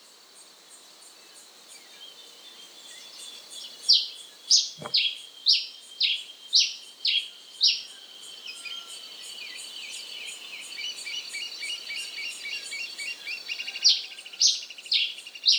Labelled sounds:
Red Pileated Finch (Coryphospingus cucullatus)
- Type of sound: dawn song